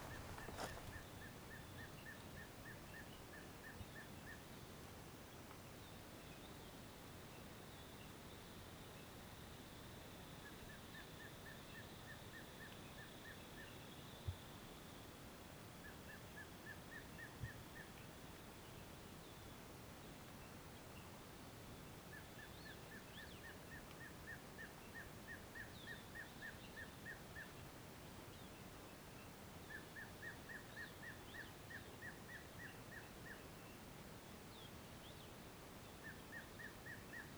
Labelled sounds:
Smoky Bush Tyrant (Myiotheretes fumigatus)
- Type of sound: song
- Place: Cerro Páramo de Miraflores, Colombia
- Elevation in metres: 3400
- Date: 2024-03-03 06:00